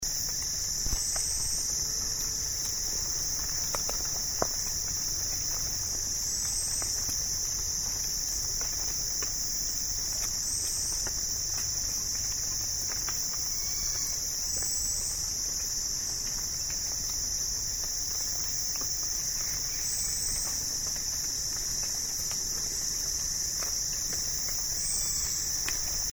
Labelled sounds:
Red-and-black Thrush (Geokichla mendeni)
- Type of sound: call
- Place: north of Kawalu, Peleng (site 1), Indonesia
- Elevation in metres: 80
- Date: 2011-06-25 06:30
- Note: high pitched call notes - these seem to vary with most increasing in pitch but occasionally decreasing